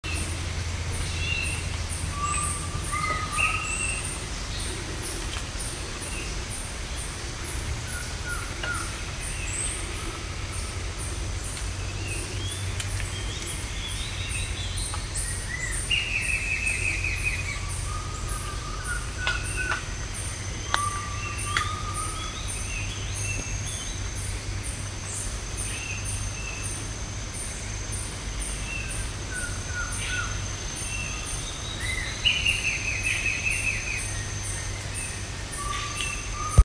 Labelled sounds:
White-rumped Sirystes (Sirystes albocinereus)
- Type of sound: song
- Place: Centro de Investigación y Conservación de Río Los Amigos (CICRA), Peru
- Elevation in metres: 260
- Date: 2018-07-24 07:00